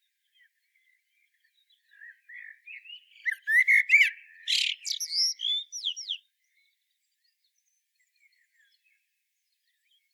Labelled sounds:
Common Blackbird (Turdus merula)
- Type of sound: song